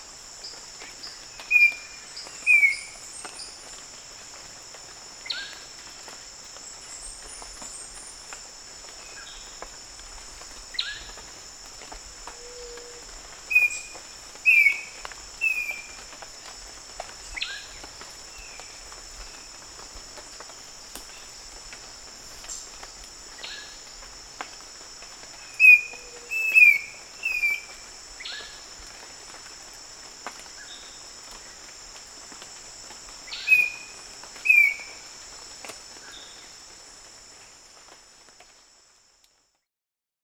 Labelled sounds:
Chestnut-backed Antbird (Poliocrania exsul)
- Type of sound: song